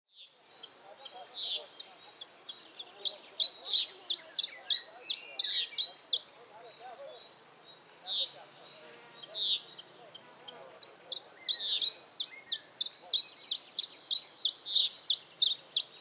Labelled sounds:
Common Chiffchaff (Phylloscopus collybita)
- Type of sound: song
- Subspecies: menzbieri
- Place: Darkesh, Maneh Va Samalqan, North Khorasan Province, Iran
- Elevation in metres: 1200
- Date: 2022-04-29 10:15